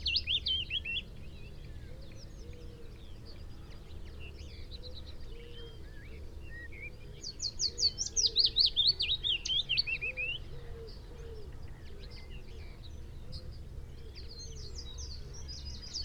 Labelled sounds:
Willow Warbler (Phylloscopus trochilus)
- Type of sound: song